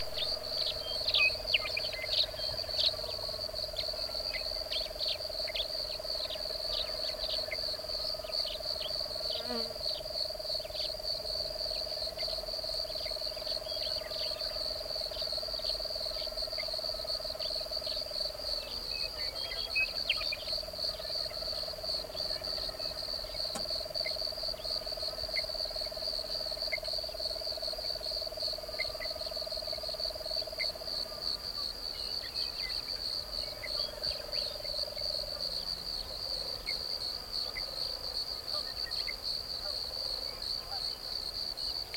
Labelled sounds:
Lesser Nighthawk (Chordeiles acutipennis)
- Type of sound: song
- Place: Meiss Road, . Sloughhouse, Sacramento County, California, United States
- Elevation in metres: 50
- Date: 2017-04-30 19:00